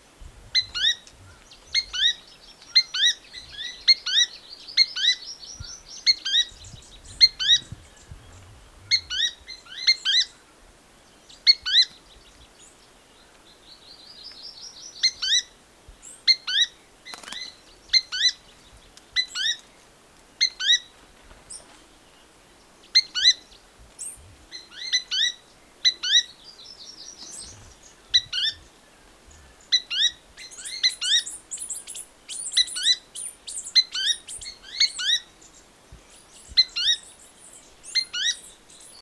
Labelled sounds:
Rufous Spinetail (Synallaxis unirufa)
- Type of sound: song